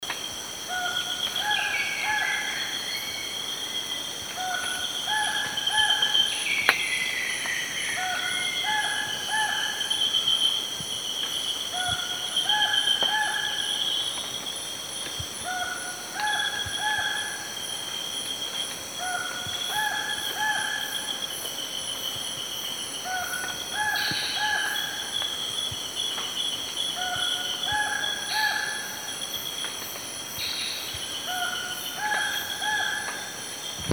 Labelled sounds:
Lined Forest Falcon (Micrastur gilvicollis)
- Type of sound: song
- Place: Rio Teuini, Serginal Tupy, Pauini, Amazonas, Brazil
- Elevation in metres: 100
- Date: 2013-05-10 18:30